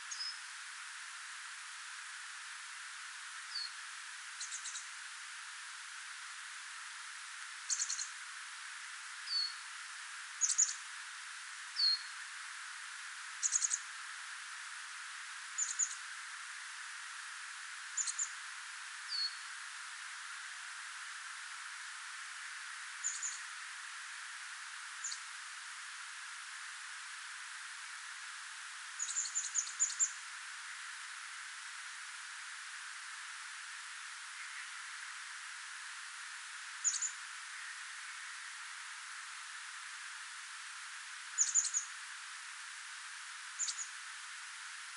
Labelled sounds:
Coal Tit (Periparus ater)
- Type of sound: call